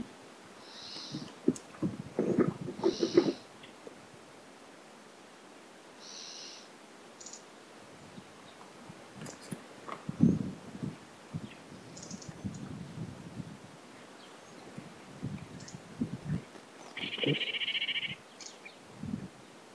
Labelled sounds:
Ashy Tit (Melaniparus cinerascens)
- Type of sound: alarm call
- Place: Potchefstroom, Southern DC, North West, South Africa
- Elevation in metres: 1400
- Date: 2018-06-24 09:00
- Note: Noise removed. Scattered Acacia Thornveld